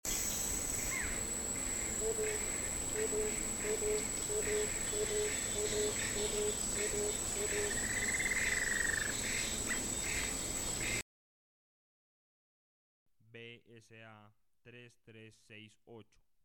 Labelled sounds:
Gilded Barbet (Capito auratus)
- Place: PNN Chiribiquete, cuñaré, Colombia
- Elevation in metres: 350
- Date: 2000-01-11